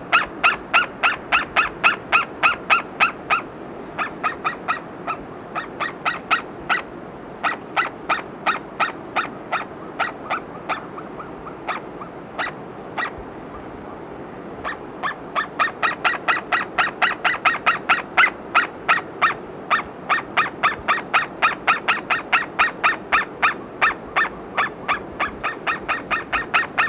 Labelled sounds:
Bearded Guan (Penelope barbata)